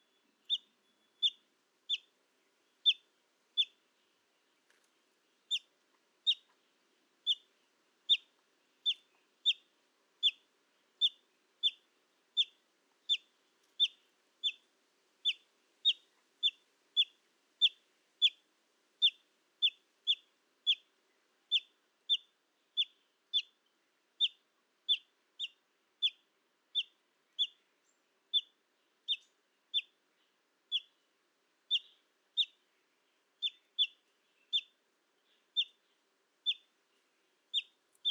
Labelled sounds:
Bianchi's Warbler (Phylloscopus valentini)
- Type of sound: call
- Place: Pak Sha O, Sai Kung District, New Territories, Hong Kong, China
- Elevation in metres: 70
- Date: 2021-12-07 10:30
- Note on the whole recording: Most likely ssp is latouchei. Evergreen broadleaf secondary forest. Normalised, 5dB NR, 6dB HP 1kHz